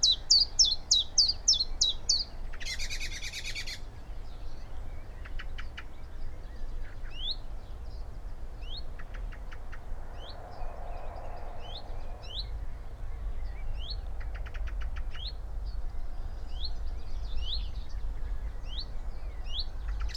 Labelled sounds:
Common Chiffchaff (Phylloscopus collybita)